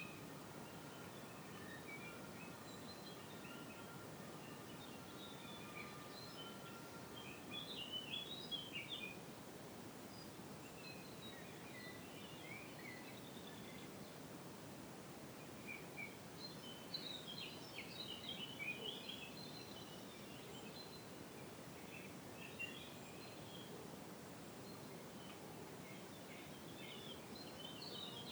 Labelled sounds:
Eurasian Blackcap (Sylvia atricapilla)
- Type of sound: song